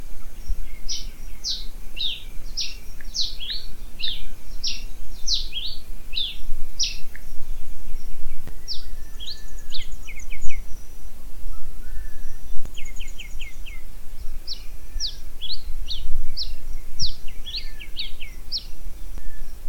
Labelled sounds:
Grey Pileated Finch (Coryphospingus pileatus)
- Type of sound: song
- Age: adult
- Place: Santa Rita do Novo Destino, Goiás, Chácara Jayrson, Brazil
- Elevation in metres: 500
- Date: 2020-12-30 5:41